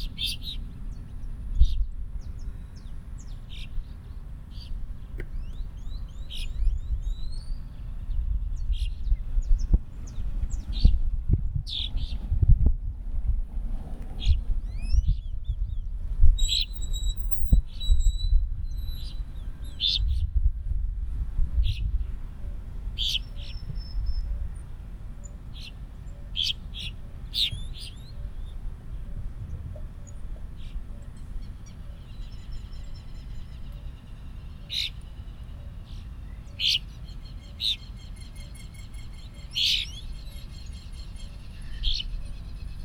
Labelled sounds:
Grey-breasted Martin (Progne chalybea)
- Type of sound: song